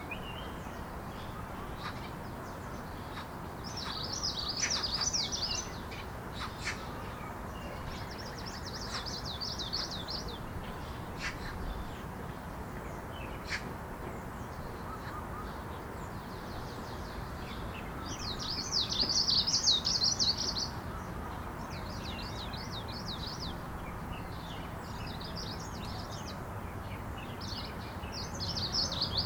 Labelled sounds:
Two-barred Warbler (Phylloscopus plumbeitarsus)